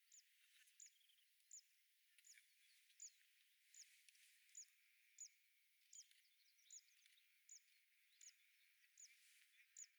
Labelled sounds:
Zitting Cisticola (Cisticola juncidis)
- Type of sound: song
- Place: Hilversum, Hilversum, Noord-Holland, Netherlands
- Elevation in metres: 0
- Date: 2017-07-02 11:51